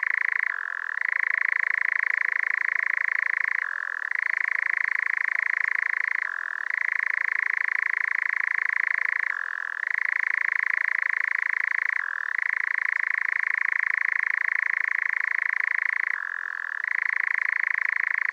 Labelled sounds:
European Nightjar (Caprimulgus europaeus)
- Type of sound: song